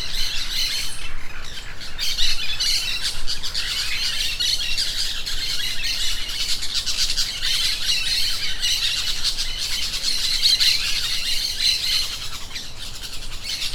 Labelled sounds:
Orange-chinned Parakeet (Brotogeris jugularis)
- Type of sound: song